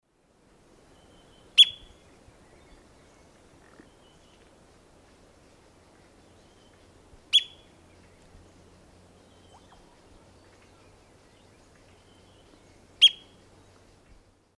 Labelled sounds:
Pale-edged Flycatcher (Myiarchus cephalotes)
- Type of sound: call
- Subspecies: cephalotes
- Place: Napo: 'Cabañas San Isidro', 1-2 km SW Cosanga, Ecuador
- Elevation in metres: 2050